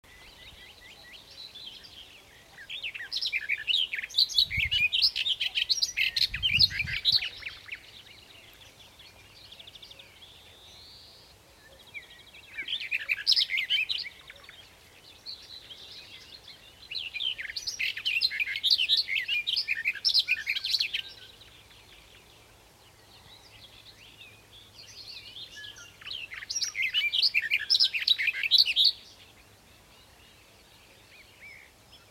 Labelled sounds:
Garden Warbler (Sylvia borin)
- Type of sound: song
- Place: Nemanskiy rayon, Kaliningradskaya oblast', Russian Federation
- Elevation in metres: 20
- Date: 2016-05-20 15:30